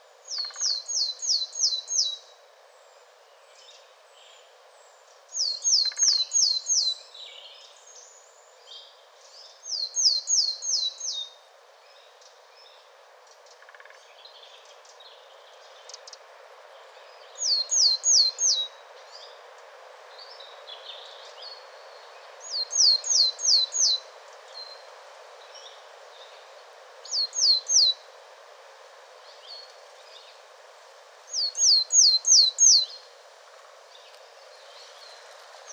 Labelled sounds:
Willow Tit (Poecile montanus)
- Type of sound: song
- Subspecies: kleinschmidti
- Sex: male
- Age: adult
- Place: Loch Ken, Dumfries and Galloway, Scotland, United Kingdom
- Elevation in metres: 60
- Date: 2024-03-04 14:27
- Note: Song of a male of a resident pair